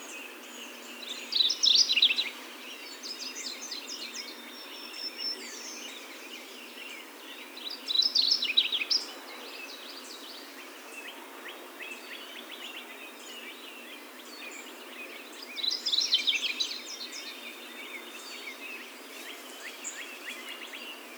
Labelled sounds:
Mourning Warbler (Geothlypis philadelphia)